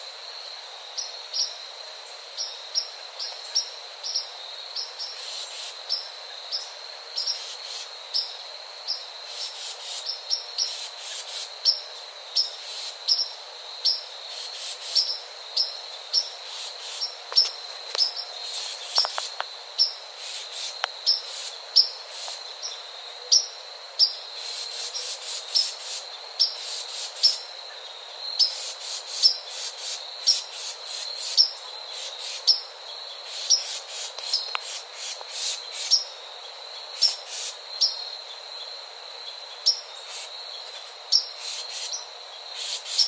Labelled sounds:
White-throated Sparrow (Zonotrichia albicollis)
- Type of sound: alarm call, call
- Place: Dover, Kent County, Delaware, United States
- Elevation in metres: 10
- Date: 2016-10-29 17:30